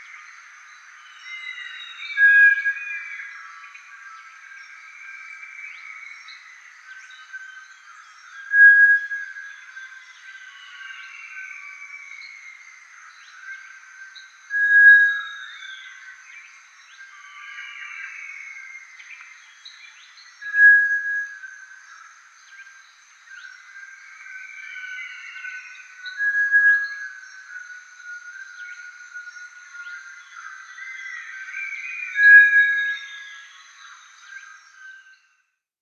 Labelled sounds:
Cinereous Tinamou (Crypturellus cinereus)
- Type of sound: song